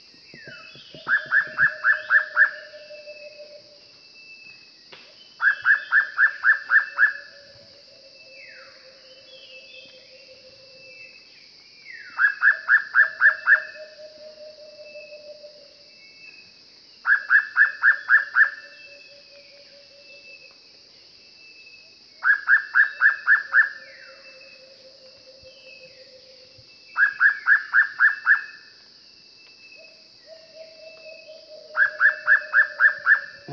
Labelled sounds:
Azure-breasted Pitta (Pitta steerii)
- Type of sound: song
- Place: Rajah Sikatuna NP, Bohol, Philippines
- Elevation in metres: 380
- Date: 2016-05-20 06:30